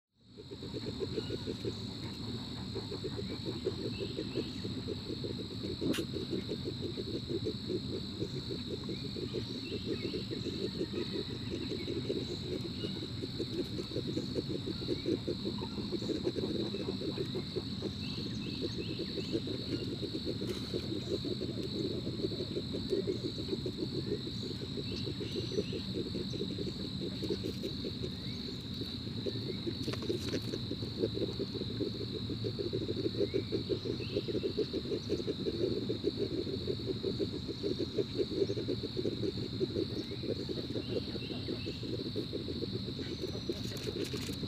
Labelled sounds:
Black Vulture (Coragyps atratus)
- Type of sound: call
- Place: Orlando Wetlands, Christmas, Orange County, Florida, United States
- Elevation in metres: 0
- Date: 2018-03-11 08:18